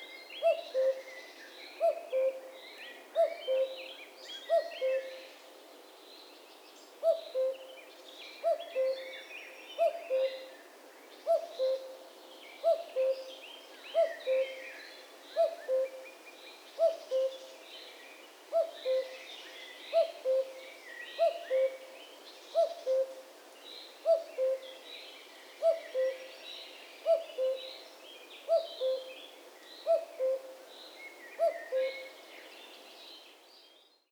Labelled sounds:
Common Cuckoo (Cuculus canorus)
- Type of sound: song